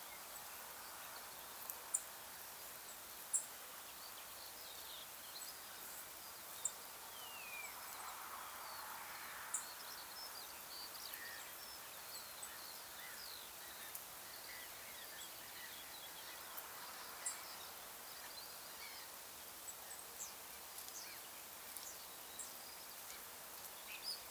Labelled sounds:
Song Thrush (Turdus philomelos)